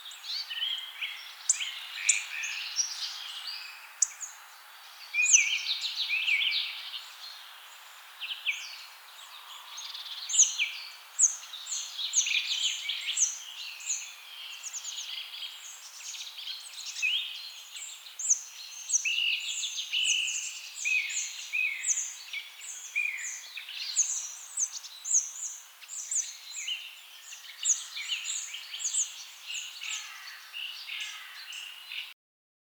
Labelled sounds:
Hawfinch (Coccothraustes coccothraustes)